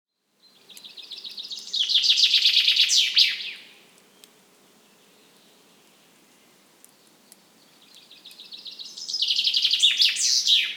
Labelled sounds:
Common Chaffinch (Fringilla coelebs)
- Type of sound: song
- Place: Darkesh, Maneh Va Samalqan, North Khorasan Province, Iran
- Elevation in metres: 1600
- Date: 2022-04-29 19:10